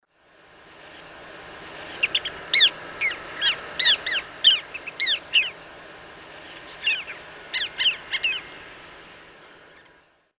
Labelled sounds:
Ruddy Turnstone (Arenaria interpres)
- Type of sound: flight calls
- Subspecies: morinella
- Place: Guayas: "Ecuasal", near Salinas, Santa Elena Peninsula, Ecuador
- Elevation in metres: 10